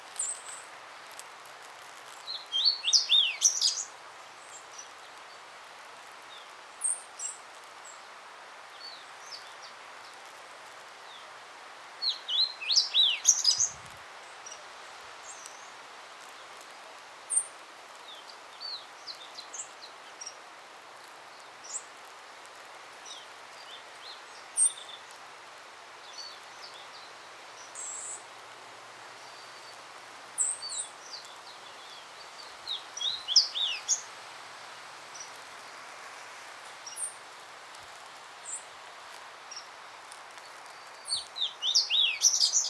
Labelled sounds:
Sooty Fox Sparrow (Passerella unalaschcensis)
- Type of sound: subsong
- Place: Port Townsend, Jefferson County, Washington, United States
- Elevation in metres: 20
- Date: 2020-10-16 09:30
- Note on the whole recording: partial song typical in winter